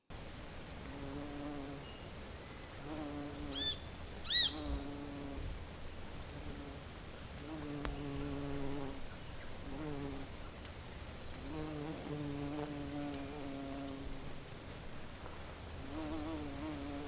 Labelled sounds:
Roadside Hawk (Rupornis magnirostris)
- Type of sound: song
- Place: Ecoparque Los Besotes, Valledupar, Cesar, Colombia
- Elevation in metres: 500
- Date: 2002-07-11